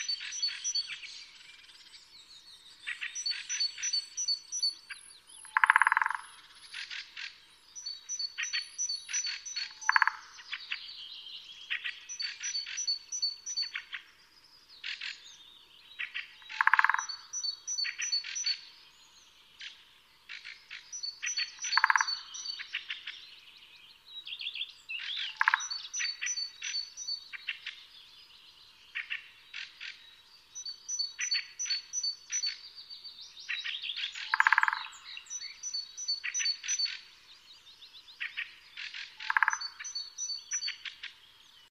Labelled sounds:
Great Spotted Woodpecker (Dendrocopos major)
- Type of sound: drumming